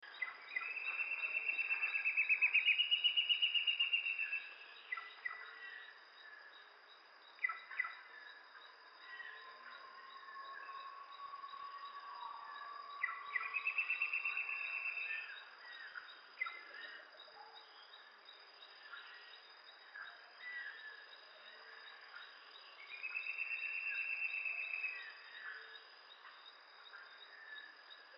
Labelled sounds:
Western Fire-eye (Pyriglena maura)
- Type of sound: duet, song
- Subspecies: hellmayri
- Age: adult
- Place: Refugio Volcanes, Samaipata, Florida, Santa Cruz Department, Bolivia
- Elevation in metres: 1000
- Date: 2021-11-24 06:53
- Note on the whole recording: not seen; two birds, then just one; low in forest